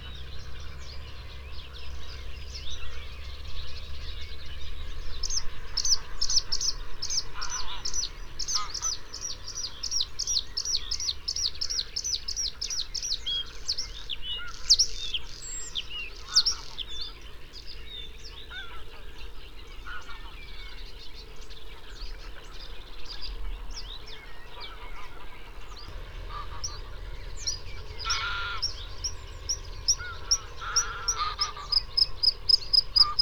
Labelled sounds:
Bluethroat (Luscinia svecica)
- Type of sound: song